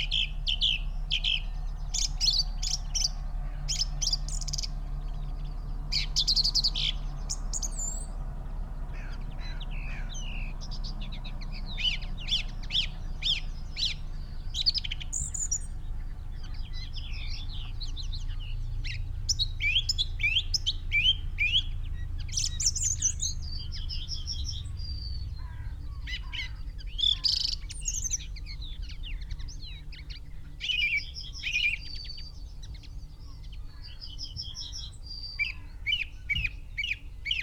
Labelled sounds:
Song Thrush (Turdus philomelos)
- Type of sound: song